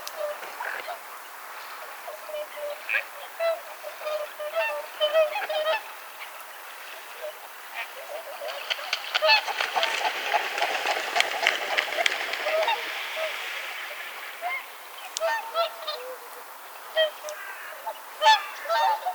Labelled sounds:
Whooper Swan (Cygnus cygnus)